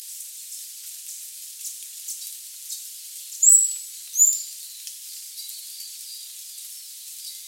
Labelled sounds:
Golden-spangled Piculet (Picumnus exilis)
- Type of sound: song
- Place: Roura, Beauséjour, French Guiana
- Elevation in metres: 110
- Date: 2018-05-10 11:00